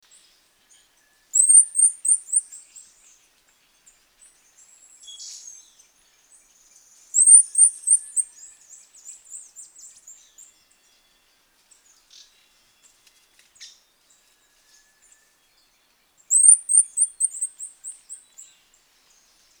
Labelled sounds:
Band-tailed Fruiteater (Pipreola intermedia)
- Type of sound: call
- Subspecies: signata
- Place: Corani Aqueduct Road, Cochabamba, Bolivia
- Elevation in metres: 2600
- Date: 2013-08-20 07:50
- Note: natural vocalization; calls from the male of a pair of birds moving with a mixed species flock through high elevation yungas forest